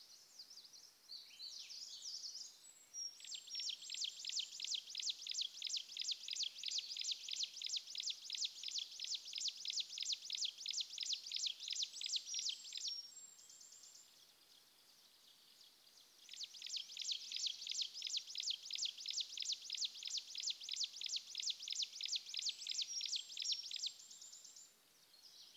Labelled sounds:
Chinese Leaf Warbler (Phylloscopus yunnanensis)
- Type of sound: song